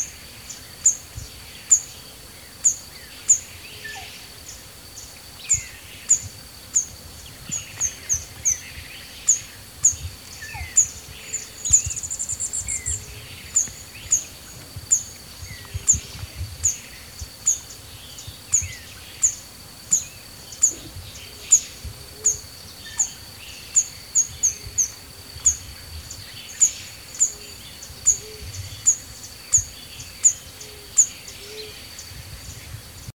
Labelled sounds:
White-bellied Hummingbird (Elliotomyia chionogaster)
- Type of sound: song